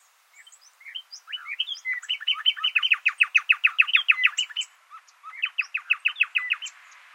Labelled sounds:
Sepia-brown Wren (Cinnycerthia olivascens)
- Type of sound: song
- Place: ACP Abra Patricia-Alto Nieva, San Martín, Peru
- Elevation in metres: 2300
- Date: 2015-06-20 16:00